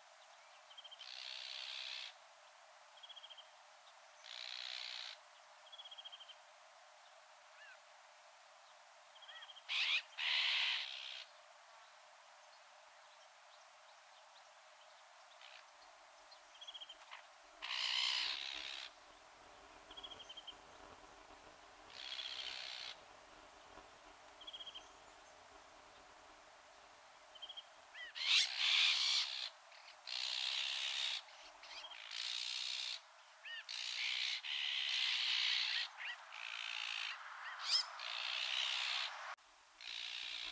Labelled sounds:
Iberian Magpie (Cyanopica cooki)
- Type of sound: call